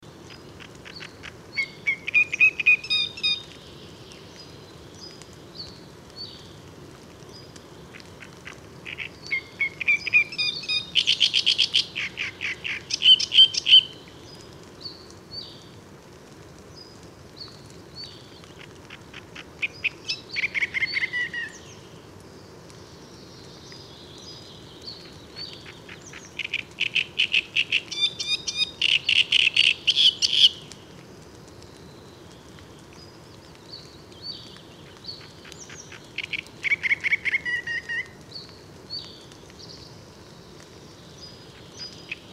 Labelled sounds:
Great Reed Warbler (Acrocephalus arundinaceus)
- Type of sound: song
- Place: Frelsvatnet, Fræna, Møre og Romsdal, Norway
- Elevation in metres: 10
- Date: 2013-06-09 04:24